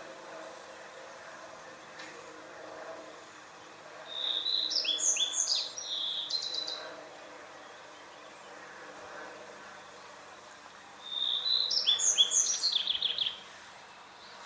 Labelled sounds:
Common Redstart (Phoenicurus phoenicurus)
- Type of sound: song